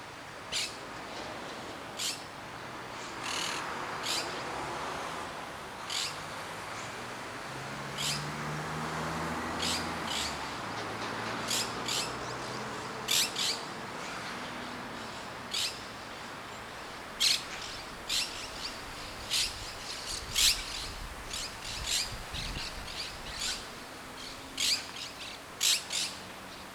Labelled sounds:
Monk Parakeet (Myiopsitta monachus)
- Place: Buenos Aires, Comuna 1, Buenos Aires, Argentina
- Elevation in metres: 10
- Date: 2022-12-01 13:00